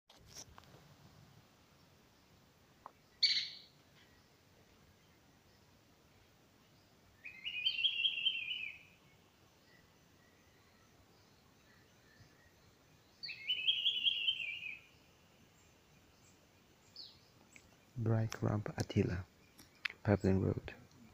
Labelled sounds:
Bright-rumped Attila (Attila spadiceus)
- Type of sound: song
- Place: Pipeline Road, Colón, Provincia de Colón, Panama
- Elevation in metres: 60
- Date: 2018-03-21 08:30